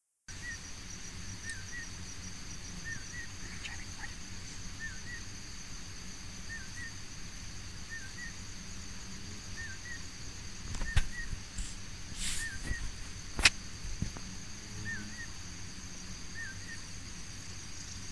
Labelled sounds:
Common Poorwill (Phalaenoptilus nuttallii)
- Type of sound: call
- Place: Warsaw Canyon-California Gulch, Santa Cruz, Arizona, Mexico
- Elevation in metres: 1100
- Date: 2018-08-31 19:15
- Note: Recording amplified. Bird was somewhere on a near hillside, approximately 50-100m away